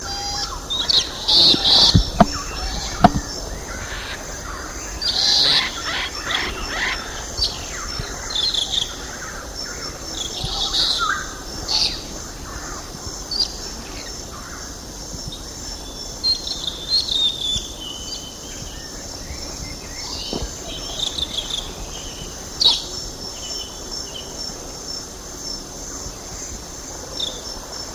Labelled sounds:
Brown Lory (Chalcopsitta duivenbodei)
- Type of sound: song
- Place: Waropen Atas, Papua, Indonesia
- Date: 2007-04-29 05:52